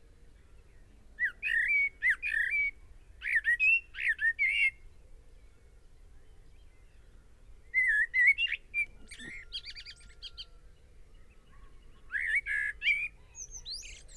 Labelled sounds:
Common Blackbird (Turdus merula)
- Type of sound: song